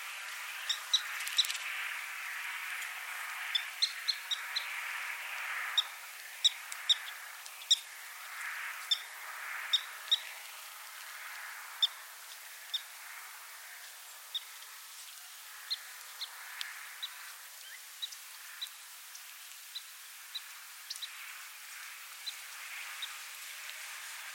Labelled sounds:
Couch's Kingbird (Tyrannus couchii)
- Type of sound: call
- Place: Wetlands Park, Las Vegas, Clark, Nevada, United States
- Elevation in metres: 500
- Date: 2015-01-19 09:15
- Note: Documentation for first state record. Called as it flew from its perch at about eye level in a mesquite; calls grow distant as it flies away and calls from new perch. Bird acting fairly sluggish as it was cold out, temperatures probably in the low 40s. Heavily filtered due to constant pervasive aircraft noise